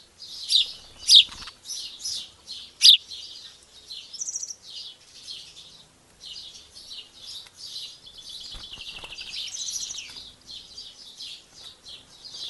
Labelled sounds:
House Sparrow (Passer domesticus)